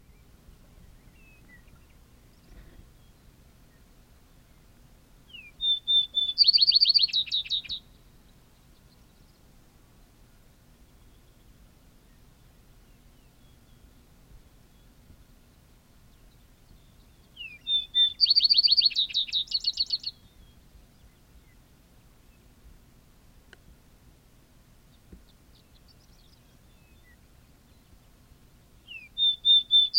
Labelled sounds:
Vesper Sparrow (Pooecetes gramineus)
- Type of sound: song
- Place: Kevin Rim, Toole County, Montana, United States
- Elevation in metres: 1200
- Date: 2015-05-10 07:17